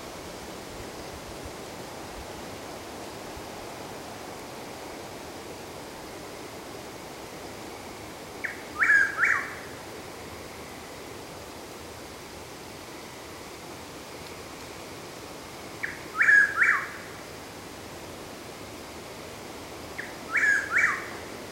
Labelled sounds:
Chuck-will's-widow (Antrostomus carolinensis)
- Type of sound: song